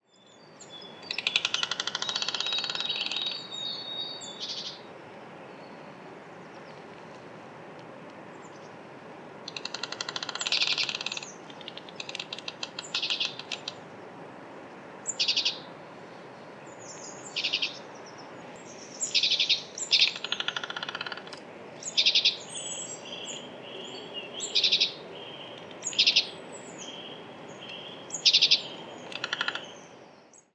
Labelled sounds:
White-backed Woodpecker (Dendrocopos leucotos)
- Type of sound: drumming
- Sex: female
- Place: Umeå stad, Västerbottens län, Sweden
- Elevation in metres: 10
- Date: 2024-03-15 08:00
- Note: SNR 45dB (ISO/ITU). Undisclosed locality